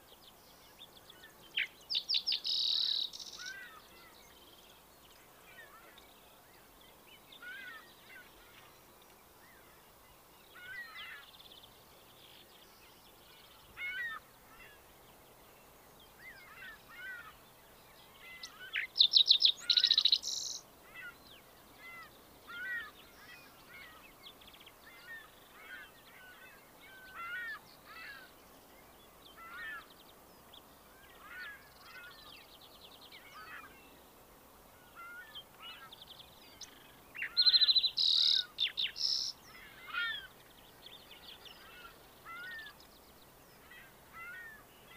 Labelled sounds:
Green-tailed Towhee (Pipilo chlorurus)
- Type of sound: song